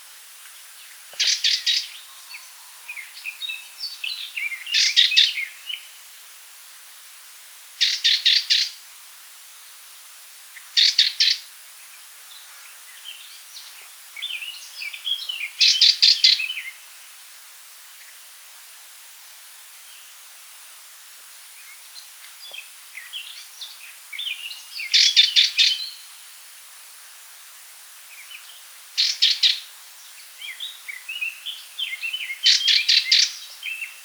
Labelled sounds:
Sardinian Warbler (Curruca melanocephala)
- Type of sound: alarm call
- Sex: male
- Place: Hyères, Var, Provence-Alpes-Côte d'Azur, France
- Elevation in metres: 0
- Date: 2017-06-18 20:00